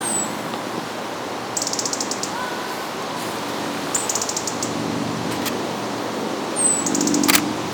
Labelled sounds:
European Robin (Erithacus rubecula)
- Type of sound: song
- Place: Ljungby, Kronobergs län, Sweden
- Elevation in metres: 150
- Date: 2015-06-07 12:00